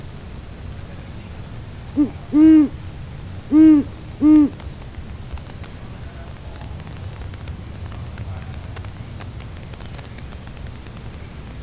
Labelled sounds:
Great Horned Owl (Bubo virginianus)
- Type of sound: call
- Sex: male
- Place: Chaney Trail/2N50 intersection, Angeles National Forest, Los Angeles County, California, United States
- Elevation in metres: 650
- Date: 2018-03-06 19:33
- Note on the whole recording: Recorded at a range of about 30 meters while the bird was perched in a pine. Location is at the top of a ridge at the boundary between chaparral on the south and a heavily wooded canyon on the north. Frequent soft popping sounds are also audible and may be due to an equipment problem. Human voices are also audible. Equipment: Sony PCM-M10 recorder and a Sennheiser ME67 microphone. Edits: trimmed and normalized to -3 dB